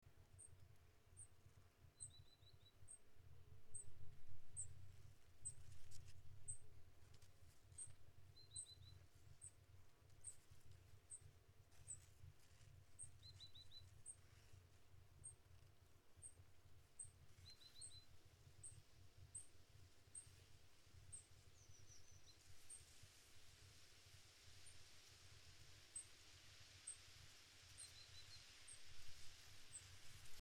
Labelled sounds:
Great Tit (Parus major)
- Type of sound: call
- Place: Kvismaren Fagelstation, Sweden
- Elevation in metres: 30
- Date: 2015-07-25 13:00